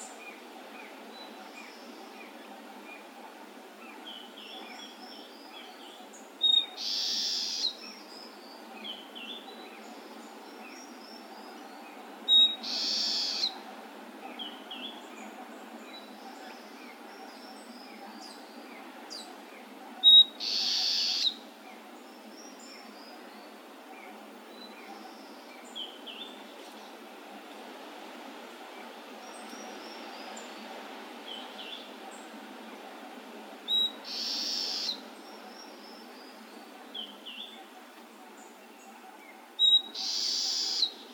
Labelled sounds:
Ochre-rumped Antbird (Drymophila ochropyga)
- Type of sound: song